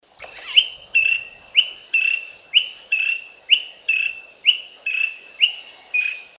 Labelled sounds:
Greater Honeyguide (Indicator indicator)
- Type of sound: Song
- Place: South Luangwa National Park Lodge, Zambia
- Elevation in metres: 510
- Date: 2005-10-14 11:00
- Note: Singing from favourite song perch